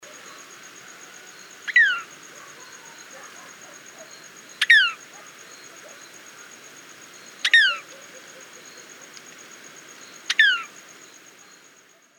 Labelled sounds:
Noronha Elaenia (Elaenia ridleyana)
- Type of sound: call
- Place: Praia do Sancho, Fernando de Noronha archipelago - PE, Brazil
- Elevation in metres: 50
- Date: 2003-07-06 05:59